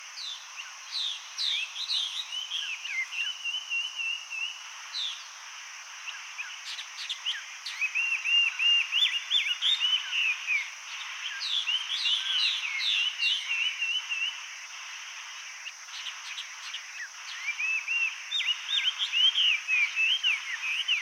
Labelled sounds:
Taiwan Hwamei (Garrulax taewanus)
- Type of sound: duet, song
- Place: Daxueshan Forest Recreation Area, Taiwan
- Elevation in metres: 2000
- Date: 2023-10-11 08:30